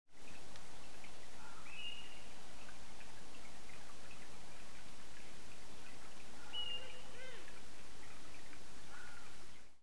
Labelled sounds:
European Golden Plover (Pluvialis apricaria)
- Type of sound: nocturnal flight call
- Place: Knockabbey, Louth, County Louth, Ireland
- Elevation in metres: 40
- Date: 2022-10-18 22:00